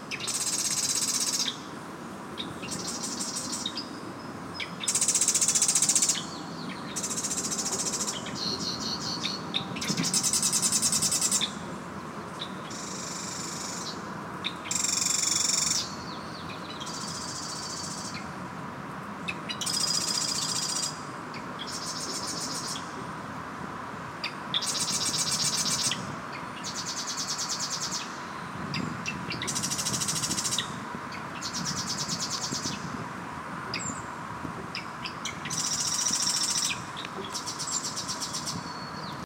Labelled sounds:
Marsh Wren (Cistothorus palustris)